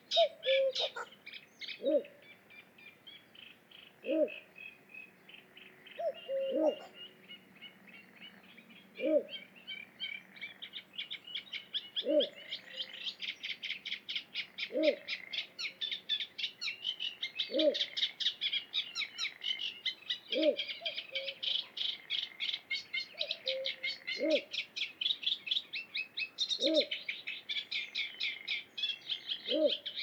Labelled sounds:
Little Bittern (Ixobrychus minutus)
- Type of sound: song